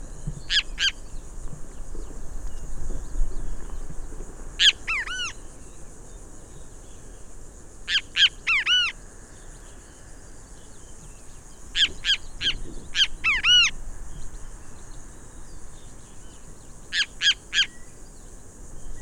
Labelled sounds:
Great Kiskadee (Pitangus sulphuratus)
- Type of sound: call
- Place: General Bravo, Nuevo León, Mexico
- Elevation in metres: 260
- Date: 2017-07-21 11:00
- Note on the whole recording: Wildtronics mono amplified Tascam DR05 windy